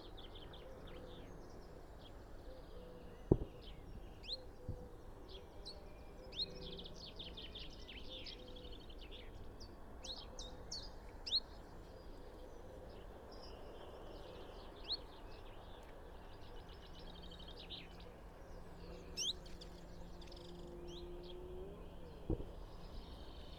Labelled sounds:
Common Chiffchaff (Phylloscopus collybita)